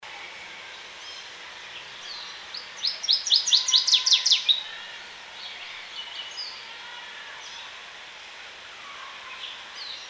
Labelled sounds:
Northern Waterthrush (Parkesia noveboracensis)
- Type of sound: song
- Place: Jockey Hollow, Harding Township (near Morristown), Morris County, New Jersey, United States
- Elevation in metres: 170
- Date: 2000-05-16 10:15